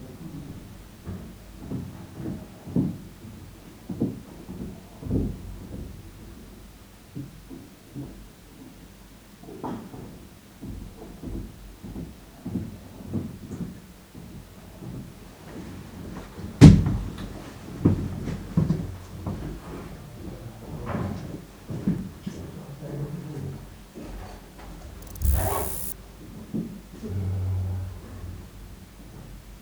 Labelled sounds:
Ctenodecticus ramburi
- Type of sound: calling song